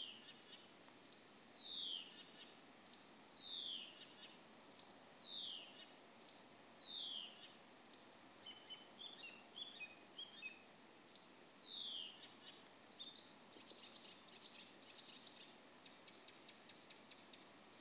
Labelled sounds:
Blyth's Reed Warbler (Acrocephalus dumetorum)
- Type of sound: song